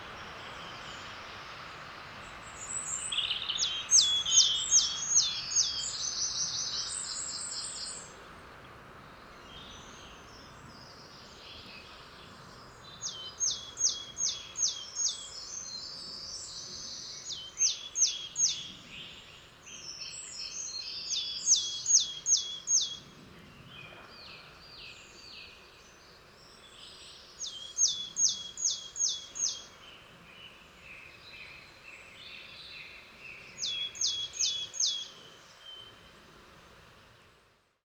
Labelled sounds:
Willow Tit (Poecile montanus)